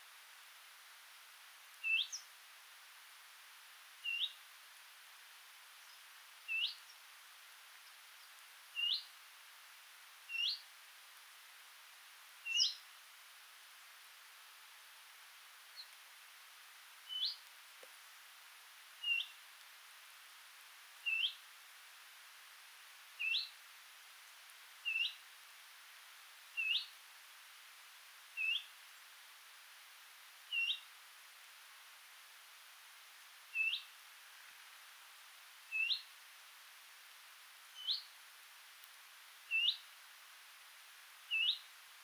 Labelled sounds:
Willow Warbler (Phylloscopus trochilus)
- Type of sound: call